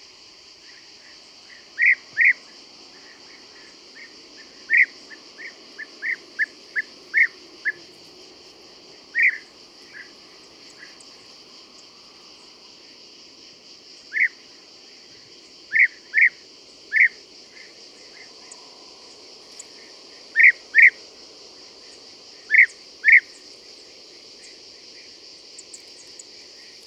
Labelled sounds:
European Bee-eater (Merops apiaster)